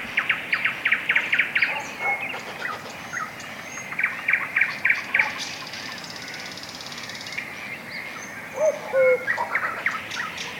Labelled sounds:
Common Cuckoo (Cuculus canorus)
- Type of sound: song